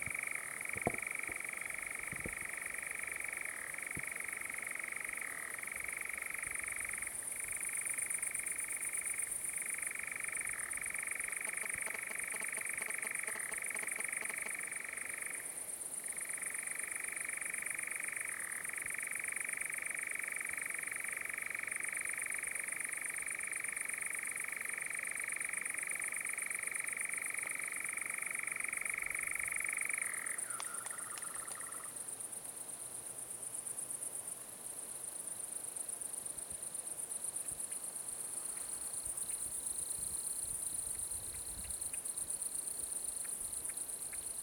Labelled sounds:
European Nightjar (Caprimulgus europaeus)